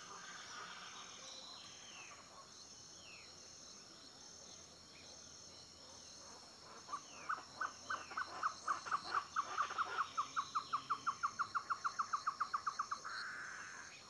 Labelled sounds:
Great Antshrike (Taraba major)
- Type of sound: song